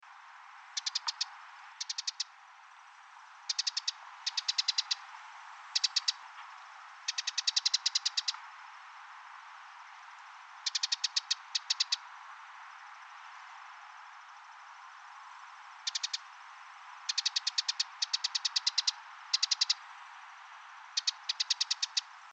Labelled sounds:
Beautiful Sunbird (Cinnyris pulchellus)
- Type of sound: call
- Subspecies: melanogastrus
- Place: Olepolos, Magadi Road, Kenya
- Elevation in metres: 1625
- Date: 2014-11-12 15:00
- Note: Adult male calling while foraging in a short balanites